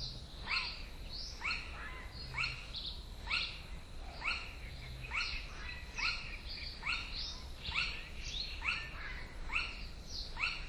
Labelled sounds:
Spotted Crake (Porzana porzana)
- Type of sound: song